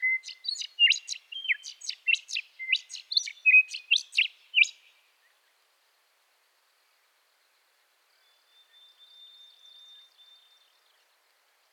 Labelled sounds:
Rufous Songlark (Cincloramphus mathewsi)
- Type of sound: song